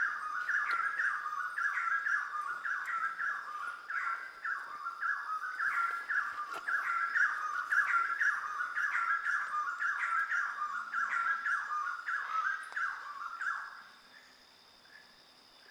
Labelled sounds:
Black-breasted Wood Quail (Odontophorus leucolaemus)
- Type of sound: song